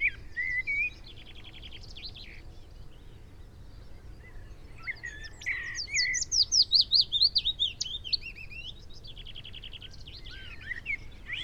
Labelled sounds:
Willow Warbler (Phylloscopus trochilus)
- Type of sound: song